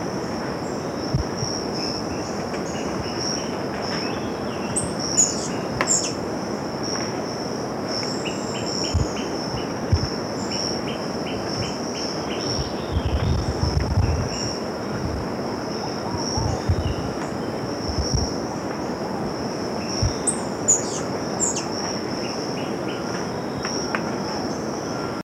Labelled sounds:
Brown Inca (Coeligena wilsoni)
- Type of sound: call, song
- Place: Carchi: Chilma, Ecuador
- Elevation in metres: 1865
- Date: 2002-03-05 16:45